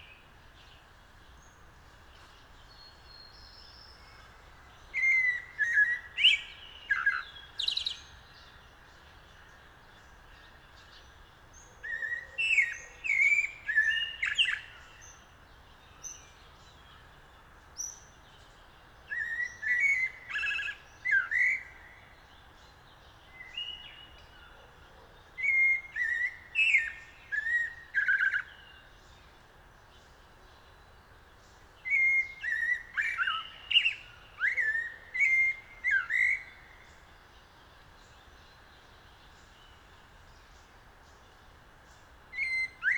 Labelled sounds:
Rufous-backed Thrush (Turdus rufopalliatus)
- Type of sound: song